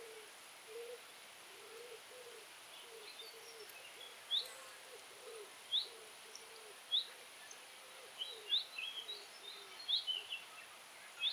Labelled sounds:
Water Rail (Rallus aquaticus)
- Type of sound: call